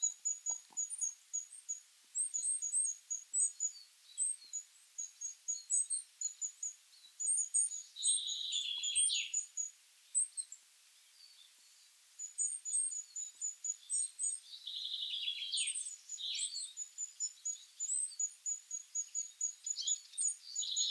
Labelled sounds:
Goldcrest (Regulus regulus)
- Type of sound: song
- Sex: male
- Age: adult
- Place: Gmina Łabowa (near Kotów), nowosądecki, Małopolskie, Poland
- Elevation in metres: 750
- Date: 2021-04-01 07:00